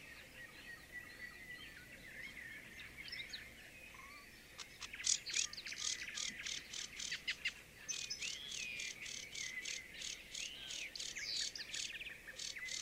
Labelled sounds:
Whinchat (Saxicola rubetra)